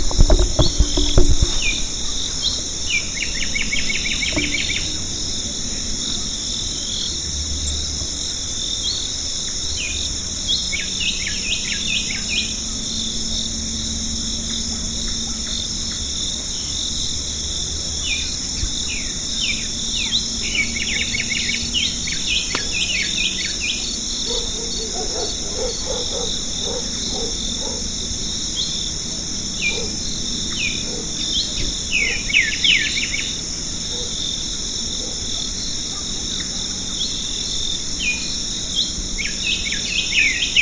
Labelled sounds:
Black-striped Sparrow (Arremonops conirostris)
- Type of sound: song
- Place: Guaduas, Cundinamarca, Colombia
- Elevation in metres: 950
- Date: 2017-02-10 17:30